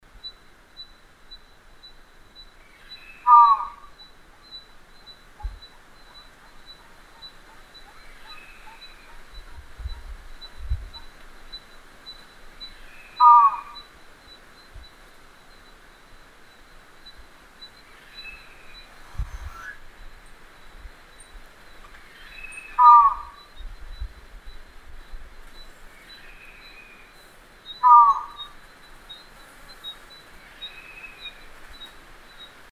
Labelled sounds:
Keel-billed Motmot (Electron carinatum)
- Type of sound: call
- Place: Near Lake Arenal, Alajuela, Costa Rica
- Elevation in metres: 600
- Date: 2015-03-29 15:00